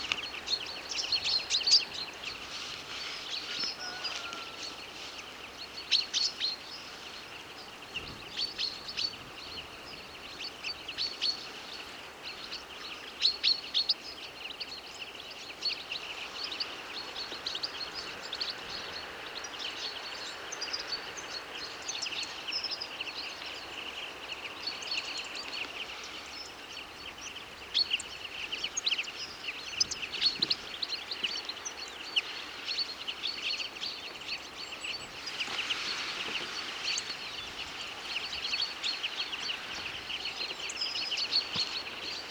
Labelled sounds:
Little Bunting (Emberiza pusilla)
- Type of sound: flight call
- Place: Arrondissement de Quimper (near Cléden-Cap-Sizun), Finistere, Brittany, France
- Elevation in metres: 40
- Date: 2023-11-22 08:30